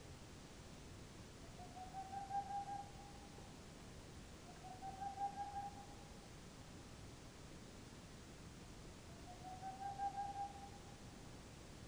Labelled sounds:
Boreal Owl (Aegolius funereus)
- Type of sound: song